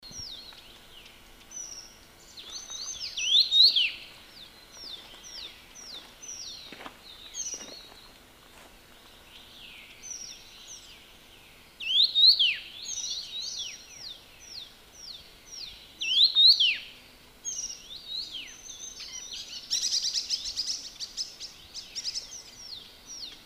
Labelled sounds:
Taiwan Yuhina (Yuhina brunneiceps)
- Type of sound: call, song
- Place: Dasyeushan Forest Reserve, Taiwan
- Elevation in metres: 2000
- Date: 2009-04-29 11:00